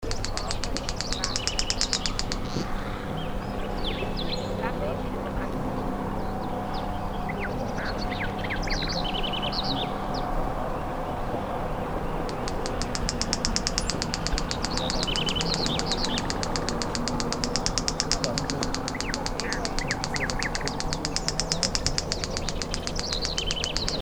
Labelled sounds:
Wren-like Rushbird (Phleocryptes melanops)
- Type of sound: call
- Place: Tambomachay - near Cusco city, Peru
- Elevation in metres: 3700
- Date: 2011-11-11 08:30